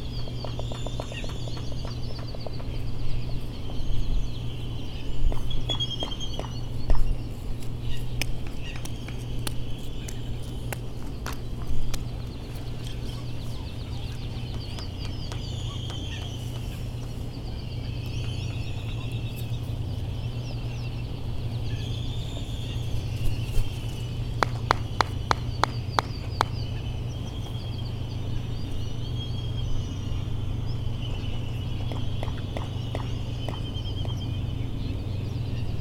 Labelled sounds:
Laysan Albatross (Phoebastria immutabilis)